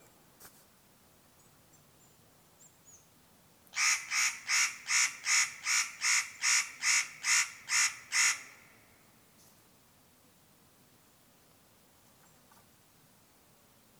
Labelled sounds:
Spotted Nutcracker (Nucifraga caryocatactes)
- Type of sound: call
- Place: Elkšņu pagasts, Viesīte Municipality, Latvia
- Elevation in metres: 110
- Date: 2018-09-02 13:42